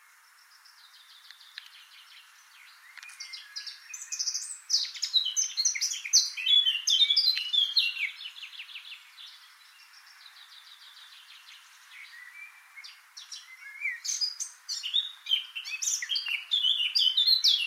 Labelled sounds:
Eurasian Blackcap (Sylvia atricapilla)
- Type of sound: song